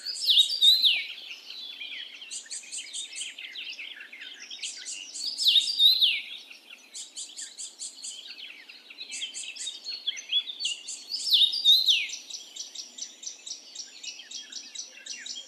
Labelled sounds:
Common Rosefinch (Carpodacus erythrinus)
- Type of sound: song